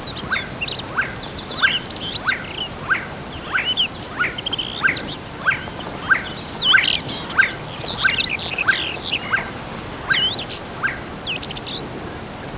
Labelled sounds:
See-see Partridge (Ammoperdix griseogularis)
- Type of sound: call
- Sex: male
- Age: adult
- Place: Birecik, Şanlıurfa, Turkey
- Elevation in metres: 750
- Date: 2023-05-10 07:00